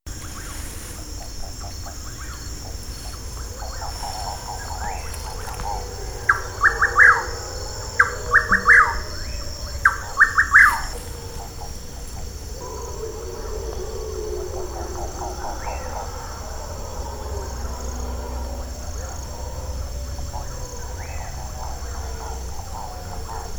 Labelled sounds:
Rufous Nightjar (Antrostomus rufus)
- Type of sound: grunts, song
- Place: Finca Bayano (La Jagua Marsh), Panama
- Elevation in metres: 0
- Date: 2018-01-25 06:09
- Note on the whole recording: Many songs and grunts throughout. Probably the same birds as in XC410253. Same location as XC399709